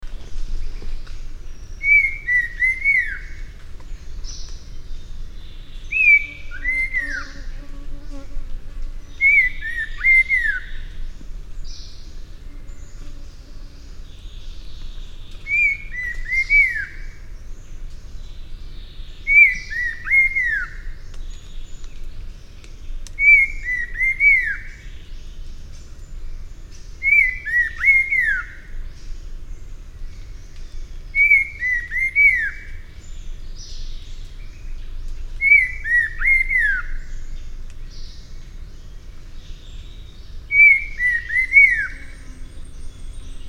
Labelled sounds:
Abbott's Babbler (Malacocincla abbotti)
- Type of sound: song
- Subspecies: williamsoni
- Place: Gia Canh, Định Quán, Đồng Nai, Vietnam
- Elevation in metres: 130
- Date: 2017-02-02 11:15
- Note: Ssp inferred from location ... Bird nearby, just 4m away from trail, motionless except for throat movement for better part of 10min